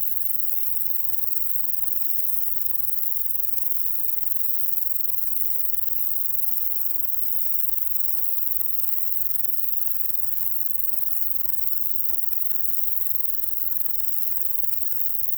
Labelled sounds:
Bicolorana bicolor
- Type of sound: calling song